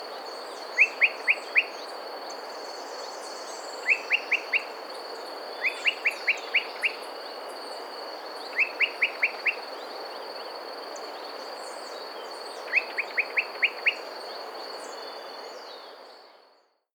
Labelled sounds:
Whiskered Wren (Pheugopedius mystacalis)
- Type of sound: call
- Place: Ukuku Rural Lodge, Juntas, Ibague, Tolima, Colombia @ (4.5585, -75.3275), Colombia
- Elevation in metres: 1900
- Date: 2020-07-15 17:30